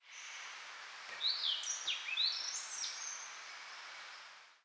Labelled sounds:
Mountain Thornbill (Acanthiza katherina)
- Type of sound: song
- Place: Upper Barron, Tablelands Regional, Queensland, Australia
- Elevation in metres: 950
- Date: 2017-07-30 07:15
- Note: Used high pass filter. I think it is Mountain Thornbill